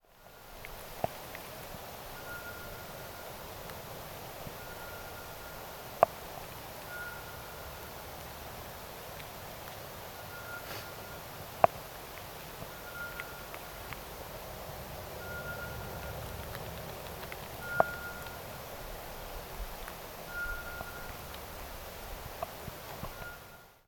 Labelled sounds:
Eurasian Pygmy Owl (Glaucidium passerinum)
- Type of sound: song
- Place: Sätra Våtmark Gävle, Gävle Municipality, Gavleborg County, Sweden
- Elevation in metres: 20
- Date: 2022-02-19 06:55